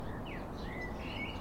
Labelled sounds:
Common Blackbird (Turdus merula)
- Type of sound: song
- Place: Baix Camp (near Cambrils), Tarragona, Catalunya, Spain
- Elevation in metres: 0
- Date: 2020-05-27 09:30